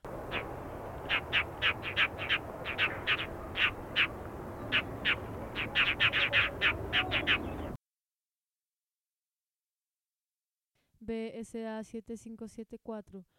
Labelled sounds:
Apolinar's Wren (Cistothorus apolinari)
- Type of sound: call
- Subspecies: apolinari
- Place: Humedal de Tibanica, Bosa, Bogotá D.C., Colombia
- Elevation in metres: 2546
- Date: 2000-06-01